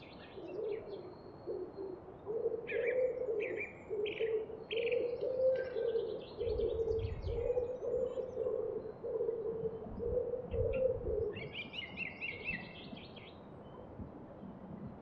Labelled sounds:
Common Wood Pigeon (Columba palumbus)
- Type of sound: song
- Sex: male
- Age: adult
- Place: Gmina Łabowa (near Łomnica-Zdrój), nowosądecki, Lesser Poland Voivodeship, Poland
- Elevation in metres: 750
- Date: 2022-03-26 09:30